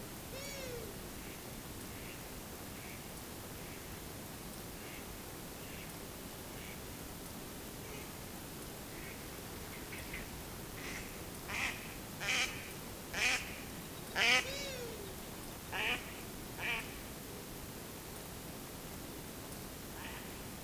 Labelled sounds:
Mallard (Anas platyrhynchos)
- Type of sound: flight call, nocturnal flight call
- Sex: female, male
- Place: Chavenay, Yvelines, Île-de-France, France
- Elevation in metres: 80
- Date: 2020-04-01 03:00